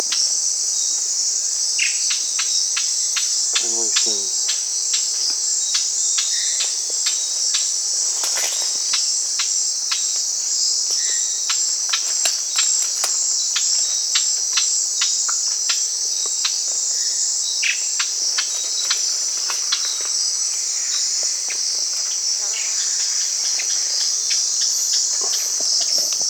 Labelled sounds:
Trilling Gnatwren (Ramphocaenus melanurus)
- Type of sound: call, song
- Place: Reserva Natural Palmarí, Rio Javarí, AM, Brazil
- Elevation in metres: 80
- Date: 2019-01-15 10:00